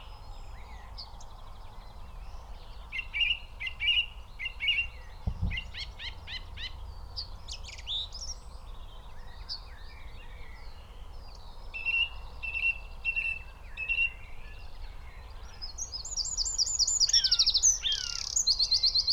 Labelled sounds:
Song Thrush (Turdus philomelos)
- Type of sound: song